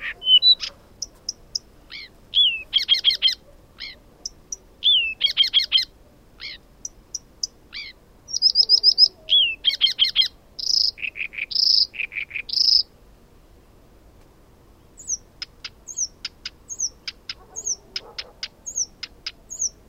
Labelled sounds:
Blyth's Reed Warbler (Acrocephalus dumetorum)
- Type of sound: song